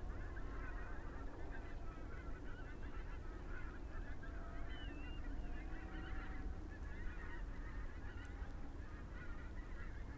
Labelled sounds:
Pink-footed Goose (Anser brachyrhynchus)